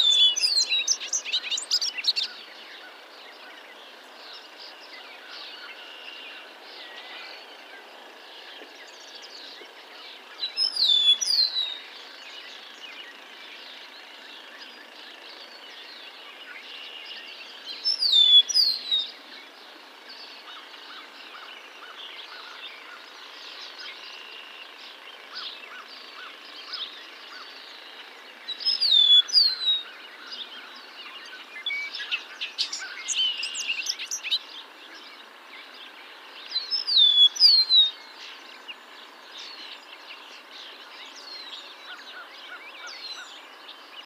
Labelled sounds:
Eastern Meadowlark (Sturnella magna)